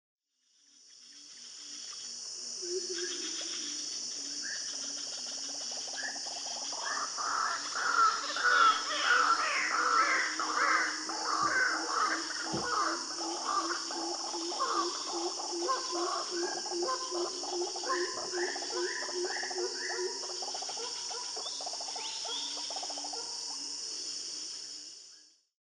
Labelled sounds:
White-breasted Waterhen (Amaurornis phoenicurus)